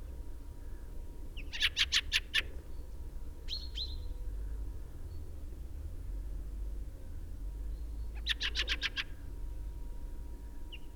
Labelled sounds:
Fieldfare (Turdus pilaris)